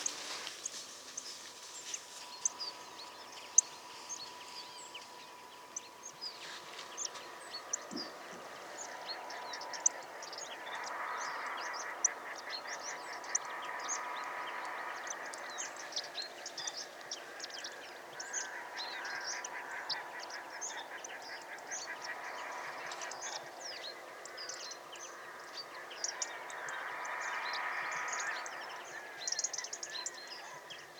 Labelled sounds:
Little Bunting (Emberiza pusilla)
- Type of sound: flight call
- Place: Saint-Quentin-en-Tourmont, Somme, Hauts-de-France, France
- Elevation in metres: 10
- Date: 2020-10-17 07:30